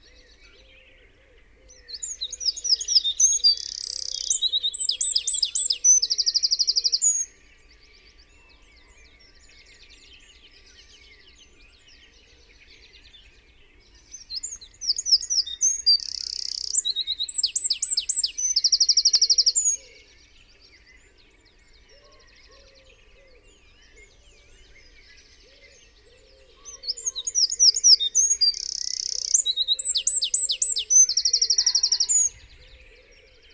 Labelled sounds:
Eurasian Wren (Troglodytes troglodytes)
- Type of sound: song
- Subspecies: troglodytes
- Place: Great Britain (near Helperthorpe), North Yorkshire, England, United Kingdom
- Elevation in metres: 80
- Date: 2019-03-25 05:19